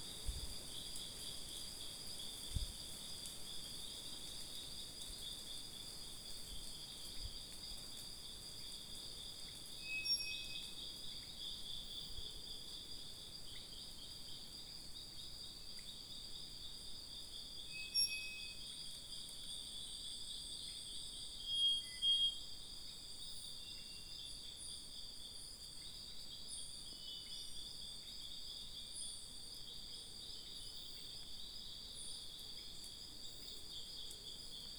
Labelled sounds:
Varied Solitaire (Myadestes coloratus)
- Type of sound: song
- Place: Cerro Chucanti, Panamá Province, Panama
- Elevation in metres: 1300
- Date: 2023-04-13 16:48